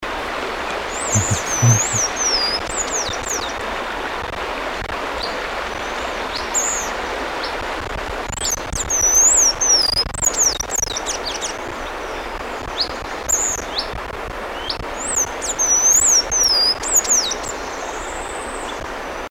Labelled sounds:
Variegated Flycatcher (Empidonomus varius)
- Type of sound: dawnsong
- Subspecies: varius
- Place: Salta: Aguas Calientes, Reserva Nacional Pizarro, Argentina
- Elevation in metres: 550
- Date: 2019-10-19 06:30
- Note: From treetop